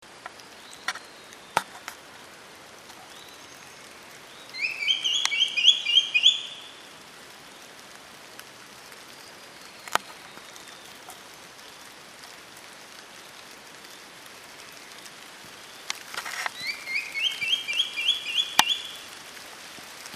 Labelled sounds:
Grey-bellied Hawk (Accipiter poliogaster)
- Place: Santa Catarina, Brazil
- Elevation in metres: 200
- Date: 2011-09-27 09:00